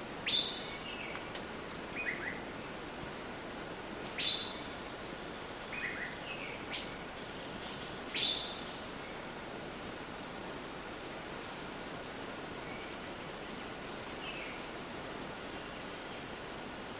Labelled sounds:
Red-collared Woodpecker (Picus rabieri)
- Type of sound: call